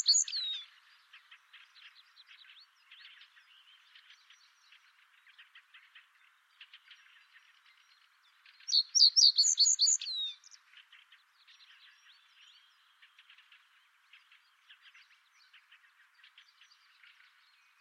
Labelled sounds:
Common Reed Bunting (Emberiza schoeniclus)
- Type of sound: song